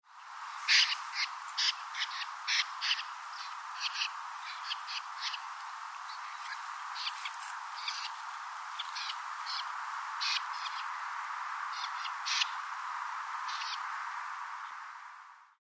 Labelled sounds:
Common Snipe (Gallinago gallinago)
- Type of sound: flight call
- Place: Buytenpark dgp, Zoetermeer, ZH, Netherlands
- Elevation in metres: -4
- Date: 2011-09-02 08:25
- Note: Six birds flushed from wet wasteland flying around. [52.072, 4.449]